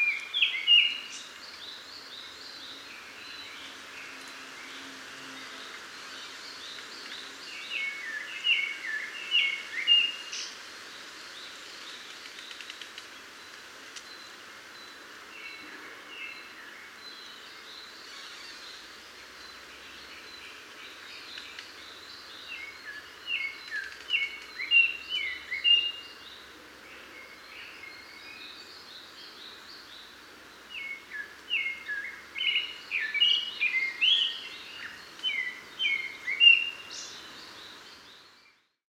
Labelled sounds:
Japanese Thrush (Turdus cardis)
- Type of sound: song